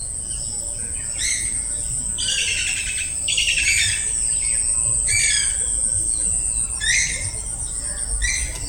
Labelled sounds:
Grey-headed Swamphen (Porphyrio poliocephalus)
- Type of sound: call
- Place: IIT Madras, Chennai, Tamil Nadu, India
- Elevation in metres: 10
- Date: 2015-10-10 06:30